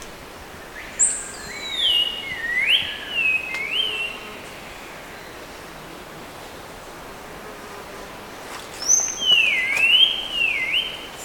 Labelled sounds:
Red-and-black Grosbeak (Periporphyrus erythromelas)
- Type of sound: song
- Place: Turtle Mountain, Iwokrama River Lodge, Guyana
- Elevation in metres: 240
- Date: 2015-02-05 09:00